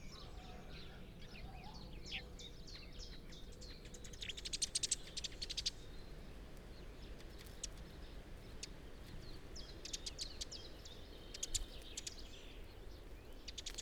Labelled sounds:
Eurasian Tree Sparrow (Passer montanus)
- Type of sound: call